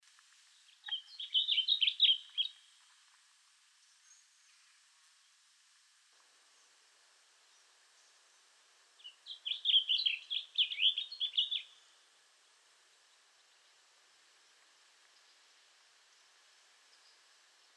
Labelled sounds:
Blue Grosbeak (Passerina caerulea)
- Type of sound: song
- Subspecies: interfusa
- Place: Road to Santa Rosa at km 243 on Hwy 16, Sonora, Mexico
- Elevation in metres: 1000
- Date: 2018-07-29 11:34
- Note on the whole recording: song of one-year-old male with an extensive blue hood with brown back and wings and whitish belly; singing from an oak tree